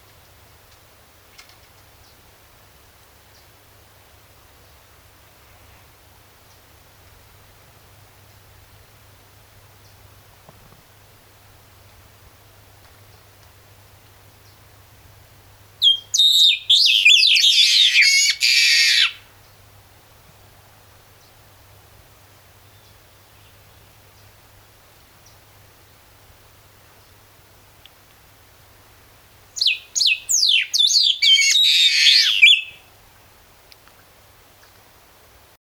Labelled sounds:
Long-tailed Meadowlark (Leistes loyca)
- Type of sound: song